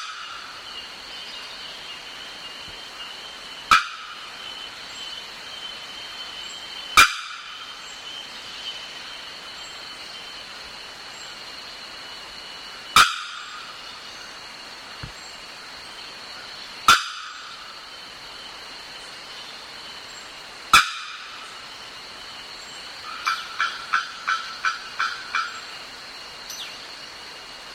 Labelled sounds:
Bearded Bellbird (Procnias averano)
- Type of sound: call